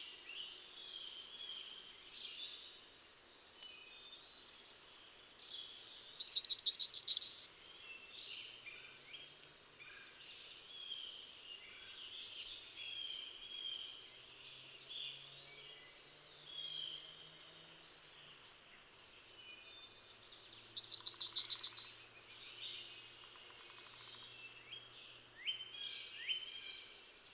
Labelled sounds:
Black-throated Blue Warbler (Setophaga caerulescens)
- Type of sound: song